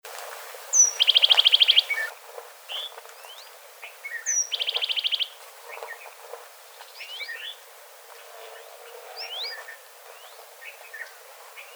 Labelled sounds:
White-naped Tit (Machlolophus nuchalis)
- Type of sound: song
- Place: 47km west of Bhuj, Kutch, Gujarat, India
- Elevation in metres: 180
- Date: 2013-01-29 08:25